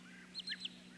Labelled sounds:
Wood Sandpiper (Tringa glareola)
- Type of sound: flight call
- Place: Jurilovca, Jurilovca, Tulcea, Romania
- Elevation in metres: 0
- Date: 2023-07-04 07:06
- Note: Muddy shore of small liman with reed bed. 1 bird calling just after taking off. No edit